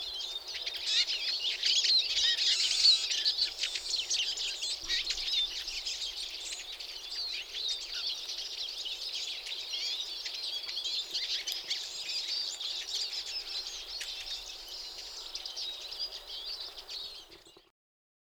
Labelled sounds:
Eurasian Siskin (Spinus spinus)